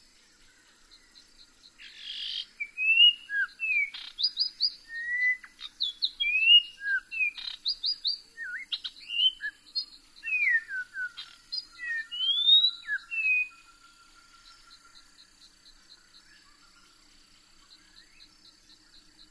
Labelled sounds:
Fire-crested Alethe (Alethe castanea)
- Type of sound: song